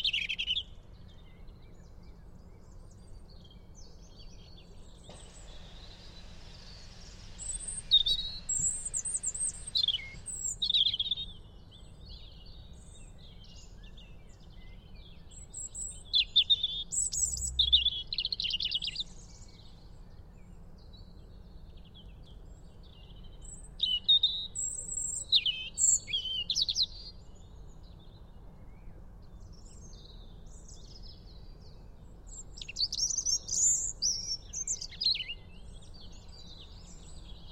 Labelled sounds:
European Robin (Erithacus rubecula)
- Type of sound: song